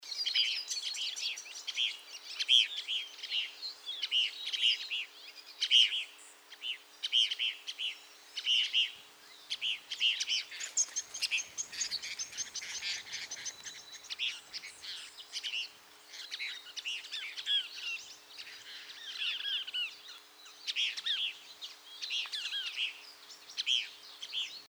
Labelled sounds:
Cassin's Kingbird (Tyrannus vociferans)
- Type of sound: call
- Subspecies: vociferans
- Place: Portal, Arizona, United States
- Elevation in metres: 1400
- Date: 2011-07-29 07:45
- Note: extra excited interaction calls; 1st recording of these birds on this date; appears to be a family group